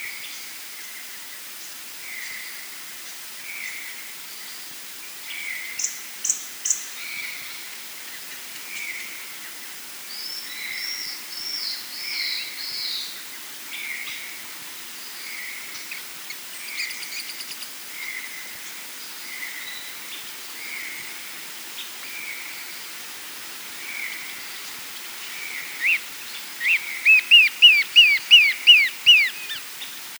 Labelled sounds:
Sibilant Sirystes (Sirystes sibilator)
- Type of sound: song